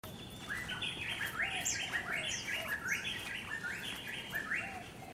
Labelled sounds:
Kikau (Foulehaio procerior)
- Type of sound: song
- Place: Korotogo, Nadroga-Navosa, Western Division, Fiji
- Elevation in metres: 10
- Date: 1999-12-09 07:30
- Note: In trees around Tubakula resort. File not altered